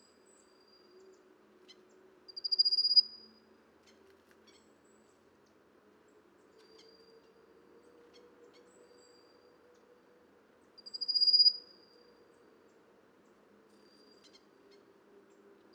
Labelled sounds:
Rufous-faced Warbler (Abroscopus albogularis)
- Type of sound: song